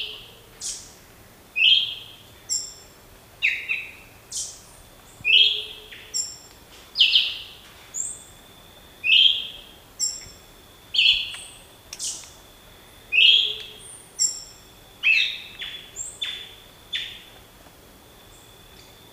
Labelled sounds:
Black-hooded Thrush (Turdus olivater)
- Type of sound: song